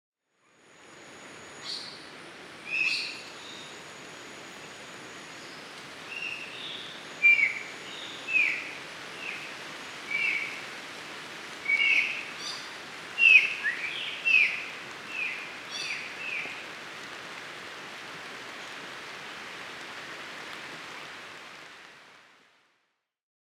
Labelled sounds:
Black-capped Lory (Lorius lory)
- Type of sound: call
- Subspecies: lory
- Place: Warador River, Batanta, West Papua, Indonesia
- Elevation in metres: 20
- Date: 2019-08-26 09:00